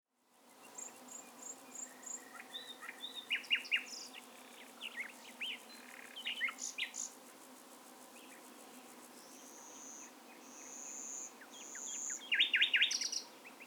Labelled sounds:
Common Nightingale (Luscinia megarhynchos)
- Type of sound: song
- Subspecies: africana
- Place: Darkesh, Maneh Va Samalqan, North Khorasan Province, Iran
- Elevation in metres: 1200
- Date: 2022-04-29 16:40